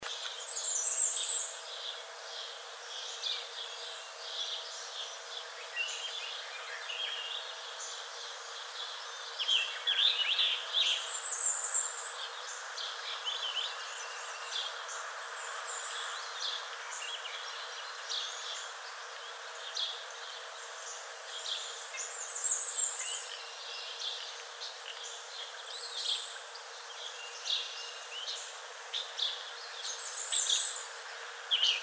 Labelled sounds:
Bay-breasted Warbler (Setophaga castanea)
- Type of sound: song
- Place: Glenridge Parkway, Montclair, Essex County, NJ, United States
- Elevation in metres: 50
- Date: 1991-05-15
- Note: Natural song. Suburban neighborhood